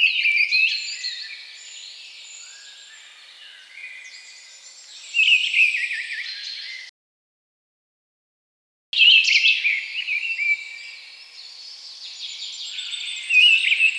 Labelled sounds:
Mistle Thrush (Turdus viscivorus)
- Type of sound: song